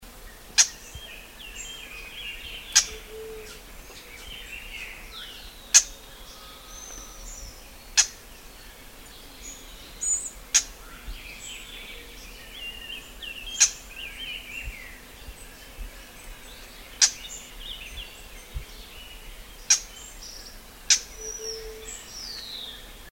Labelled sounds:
Rufous-necked Foliage-gleaner (Syndactyla ruficollis)
- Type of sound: call
- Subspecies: celicae
- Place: Jorupe reserve, east of Macará, Loja, Ecuador
- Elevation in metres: 650
- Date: 2003-01-26 08:40